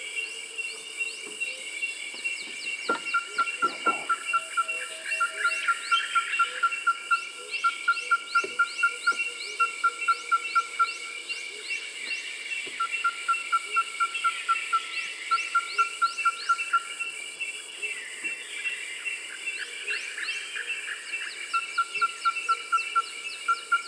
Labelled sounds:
Yellow-throated Tinkerbird (Pogoniulus subsulphureus)
- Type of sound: song